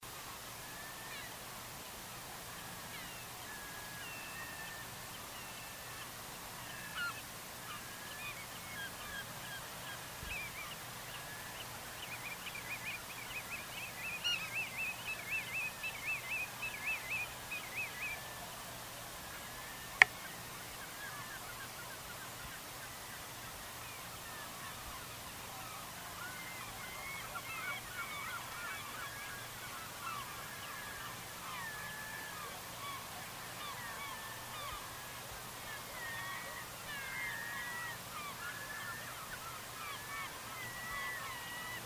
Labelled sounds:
Willet (Tringa semipalmata)
- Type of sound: call, song
- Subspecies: semipalmata
- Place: Cape Sable Island, Nova Scotia, Canada
- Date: 2015-07-04 20:30